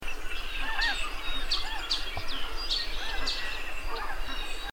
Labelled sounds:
American Yellow Warbler (Setophaga aestiva)
- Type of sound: km south of Fishing Lake, SK ? call, contact calls
- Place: Canada
- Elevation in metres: 3
- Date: 2013-05-18 07:51